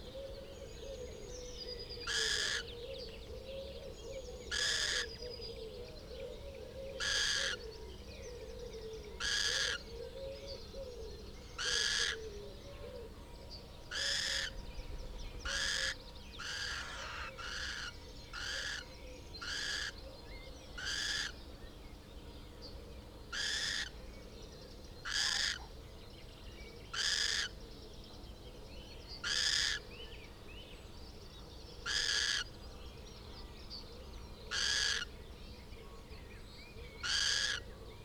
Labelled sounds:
Little Owl (Athene noctua)
- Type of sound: call